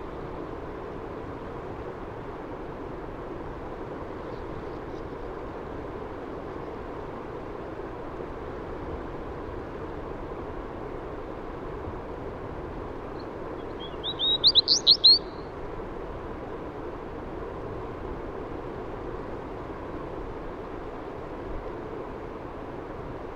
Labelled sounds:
Smith's Longspur (Calcarius pictus)
- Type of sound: song